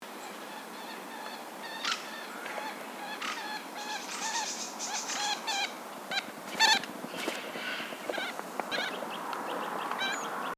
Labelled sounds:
Great Spotted Woodpecker (Dendrocopos major)
- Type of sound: flight call
- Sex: female
- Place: Naturpark Stromberg-Heuchelberg, Baden-Württemberg, Germany
- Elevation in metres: 300
- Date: 2015-01-24
- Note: Calls in flight between one tree and the next. Noon